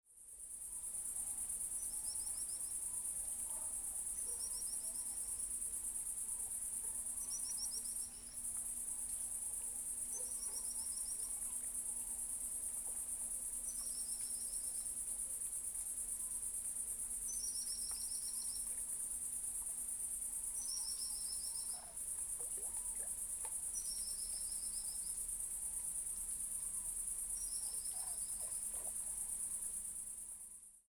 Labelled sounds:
Common Sandpiper (Actitis hypoleucos)
- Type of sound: call
- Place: Akcja Siemianowka Bird Ringing Station (near Siemianowka), Podlaskie Voivodeship, Poland
- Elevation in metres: 150
- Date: 2021-09-12 18:30